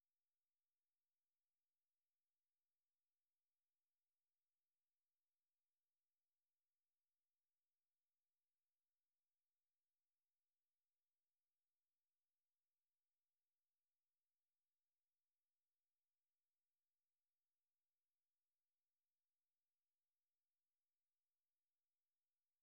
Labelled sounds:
Rufous-eared Brushfinch (Atlapetes rufigenis)